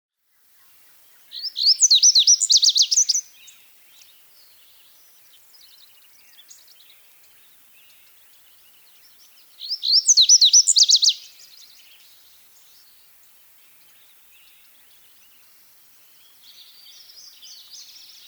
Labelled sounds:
Lazuli Bunting (Passerina amoena)
- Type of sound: song
- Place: Ellis Rd, Amador County, California, United States
- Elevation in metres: 1900
- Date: 2022-05-18 07:33